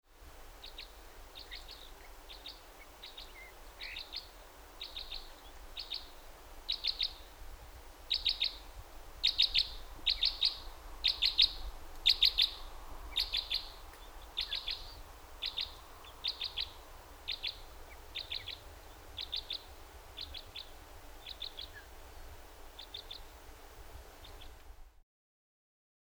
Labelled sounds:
Red Crossbill (Loxia curvirostra)
- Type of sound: flight call
- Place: Gmina Lipowiec Kościelny (near Cegielnia Lewicka), mławski, mazowieckie, Poland
- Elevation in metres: 150
- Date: 2017-01-27 10:30